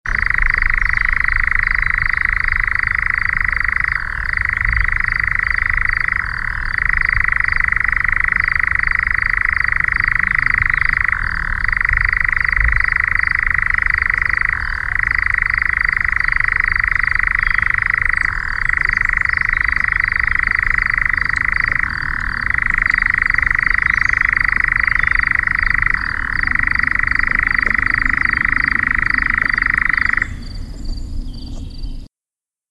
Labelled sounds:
European Nightjar (Caprimulgus europaeus)
- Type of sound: song
- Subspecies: europaeus
- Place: North Rhine-Westphalia (near Brüggen), Düsseldorf, Nordrhein-Westfalen, Germany
- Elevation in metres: 60
- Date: 2016-05-27 22:00
- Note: noise reduction habitat: open heath area in a forrest, good weather conditions, bird was visible in flight, invisible on ground while singing recorded with Zoom H6 + Sennheiser MHK 816